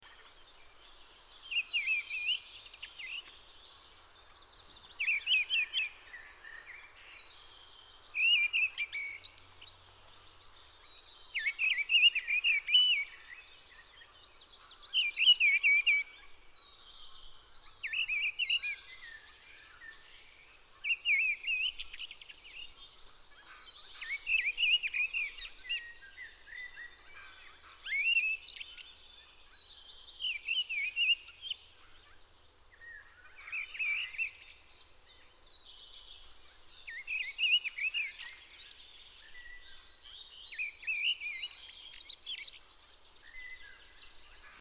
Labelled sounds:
Mistle Thrush (Turdus viscivorus)
- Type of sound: song
- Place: Oisterwijk, Oisterwijk, Noord-Brabant, Netherlands
- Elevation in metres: 10
- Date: 2020-04-19 09:00